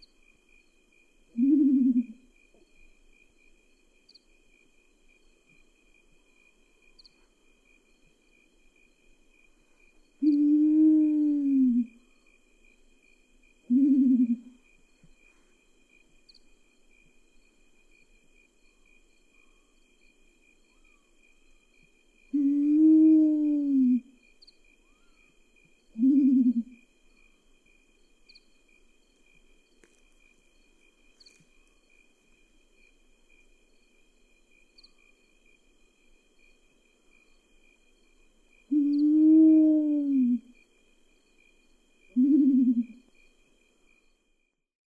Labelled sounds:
Arabian Eagle-Owl (Bubo milesi)
- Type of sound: song